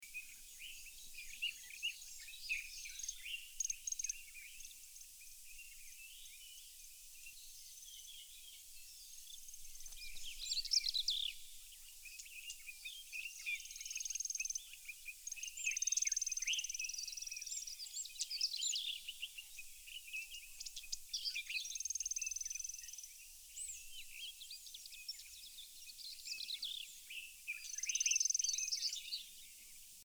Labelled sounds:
African Firefinch (Lagonosticta rubricata)
- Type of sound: call, song
- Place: Eweni, Champagne Castle, Drakensberg, KwaZulu-Natal, South Africa
- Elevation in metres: 1500
- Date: 2015-11-21 07:00
- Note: Soft, very high-pitched trilling calls (enhanced). Pair of birds flitting about in low undergrowth at forest edge